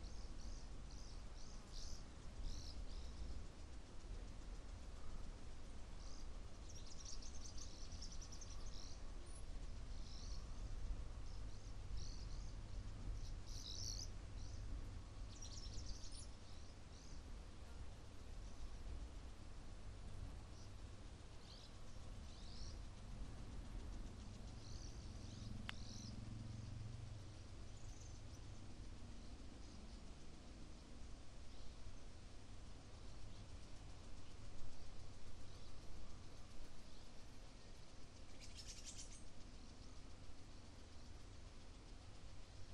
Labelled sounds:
Pale-footed Swallow (Orochelidon flavipes)
- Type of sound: call